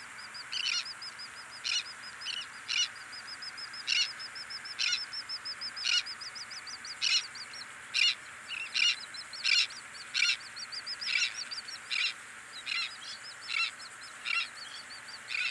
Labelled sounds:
Cabot's Tern (Thalasseus acuflavidus)
- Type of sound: flight call